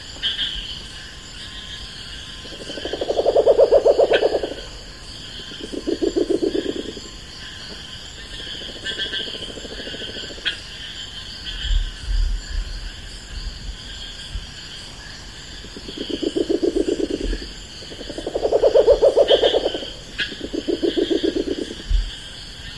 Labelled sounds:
Band-bellied Owl (Pulsatrix melanota)
- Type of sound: Song